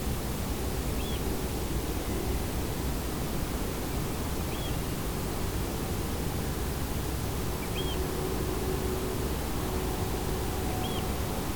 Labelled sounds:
Eurasian Oystercatcher (Haematopus ostralegus)
- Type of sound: flight call
- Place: Amersfoort, Amersfoort, Utrecht, Netherlands
- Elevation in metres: 20
- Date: 2019-06-10 03:47
- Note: on night recorder